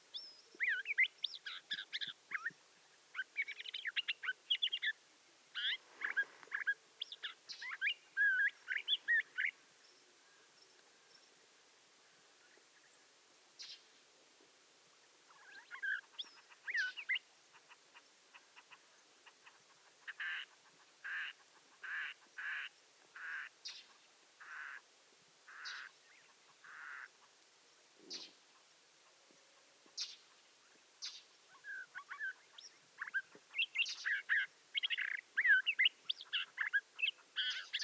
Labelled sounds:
Curve-billed Thrasher (Toxostoma curvirostre)